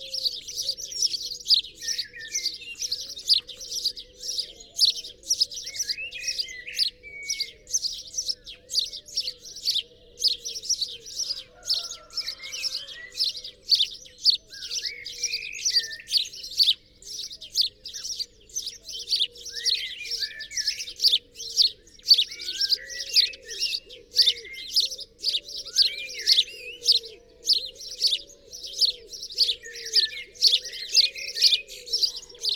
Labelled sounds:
House Sparrow (Passer domesticus)
- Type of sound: call